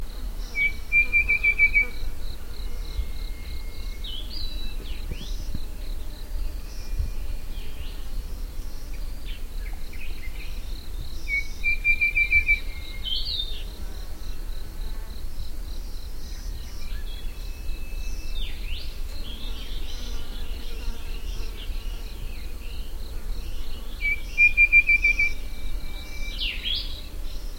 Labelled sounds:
Rufous-capped Babbler (Cyanoderma ruficeps)
- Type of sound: song
- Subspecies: davidi
- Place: Hunan province, Bai Yun Zhen, China
- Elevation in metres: 150
- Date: 2010-06-26